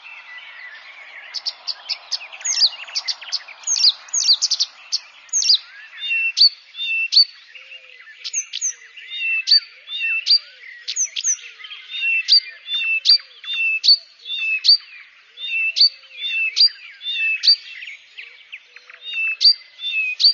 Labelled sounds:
Blyth's Reed Warbler (Acrocephalus dumetorum)